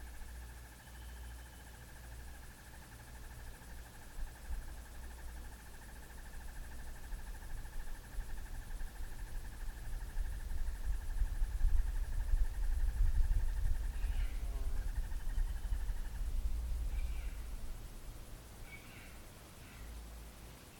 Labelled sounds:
Ash-colored Tapaculo (Myornis senilis)